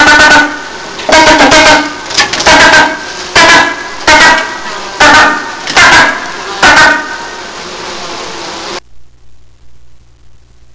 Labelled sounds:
Spanish Imperial Eagle (Aquila adalberti)
- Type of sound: imitation, mimicry/imitation
- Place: Montes de Toledo (near Los Yébenes), Toledo, Castilla-La Mancha, Spain
- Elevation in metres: 100
- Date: 2020-09-02 12:00